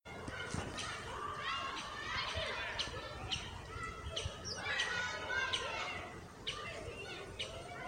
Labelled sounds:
Syrian Woodpecker (Dendrocopos syriacus)
- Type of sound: call
- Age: adult
- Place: Strossmayer park (near Đakovo), Općina Đakovo, Osječko-baranjska županija, Croatia
- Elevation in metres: 110
- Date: 2020-09-21 10:00